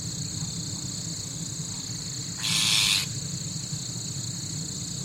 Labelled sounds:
Azure-winged Magpie (Cyanopica cyanus)
- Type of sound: call
- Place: Seosan-si, Chungcheongnam-do, South Korea
- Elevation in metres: 40
- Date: 2014-09-07 10:00
- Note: single scolding call